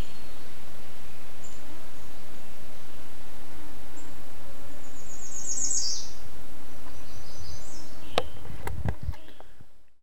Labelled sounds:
American Redstart (Setophaga ruticilla)
- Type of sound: song